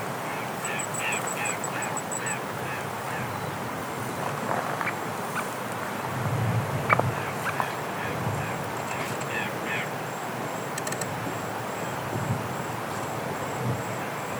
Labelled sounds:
Palkachupa Cotinga (Phibalura boliviana)
- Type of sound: call